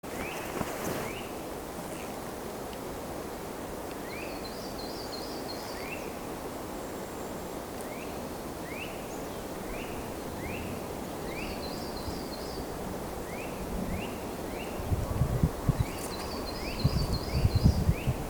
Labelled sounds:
Coal Tit (Periparus ater)
- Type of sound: song
- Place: Morkinskiy rayon, Mari El Republic, Russian Federation
- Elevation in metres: 80
- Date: 2015-04-04 08:00